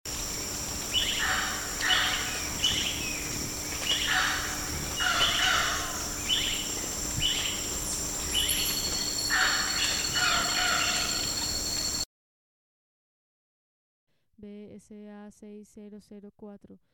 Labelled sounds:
Yellow-throated Flycatcher (Conopias parvus)
- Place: PNN Chiribiquete, cunaré- Amú, Colombia
- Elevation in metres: 350
- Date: 2001-01-02